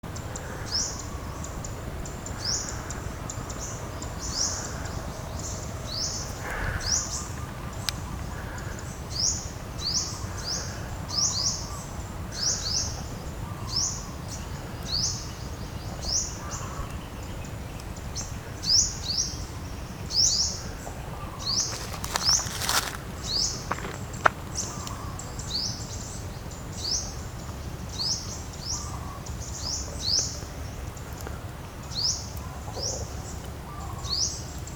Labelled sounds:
Purple Sunbird (Cinnyris asiaticus)
- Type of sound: call
- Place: tx. Ninh Hòa, Khánh Hòa, Vietnam
- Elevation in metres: 10
- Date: 2016-01-08 08:00